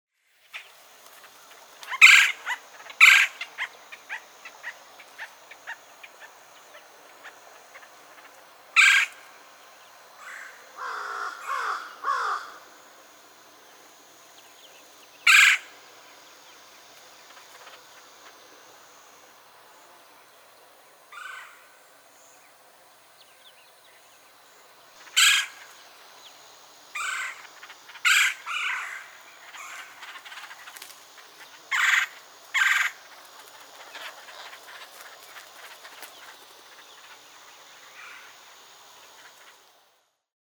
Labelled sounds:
Red-bellied Woodpecker (Melanerpes carolinus)
- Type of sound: call
- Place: Flamingo, Everglades National Park, Florida, United States
- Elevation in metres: 0
- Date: 2014-07-04 08:32
- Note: from 1/2 dozen interacting in tree